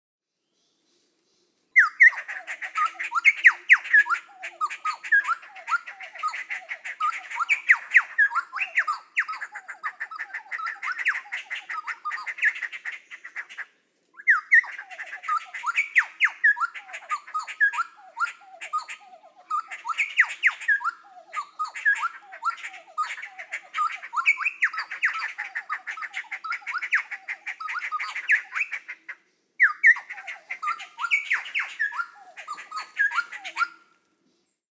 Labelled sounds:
Chowchilla (Orthonyx spaldingii)
- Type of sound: song
- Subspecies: melasmenus
- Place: Mt Lewis, Atherton Tableland, Qld, Australia
- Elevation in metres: 1000
- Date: 2020-01-14 07:30